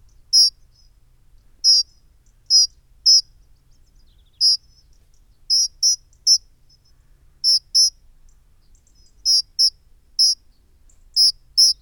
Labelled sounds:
Dunnock (Prunella modularis)
- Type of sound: call